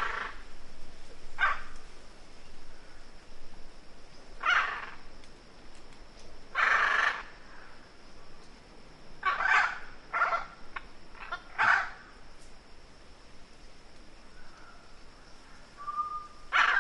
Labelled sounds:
Hyacinth Macaw (Anodorhynchus hyacinthinus)
- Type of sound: call